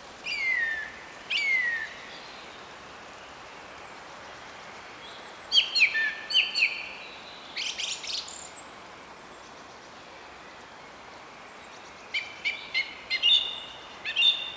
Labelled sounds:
Song Thrush (Turdus philomelos)
- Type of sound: song